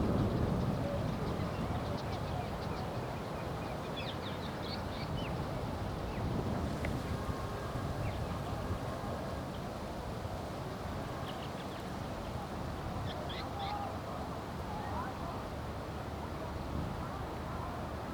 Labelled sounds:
Scissor-tailed Kite (Chelictinia riocourii)
- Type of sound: call